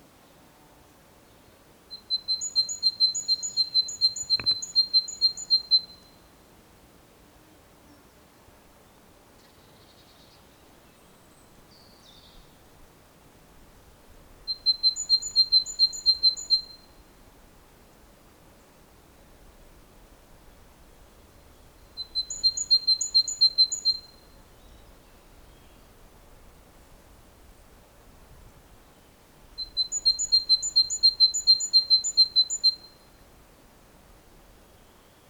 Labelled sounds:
Great Tit (Parus major)
- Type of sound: song